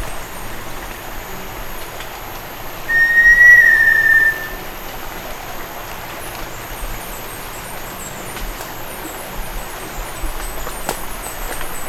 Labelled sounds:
Little Tinamou (Crypturellus soui)
- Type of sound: song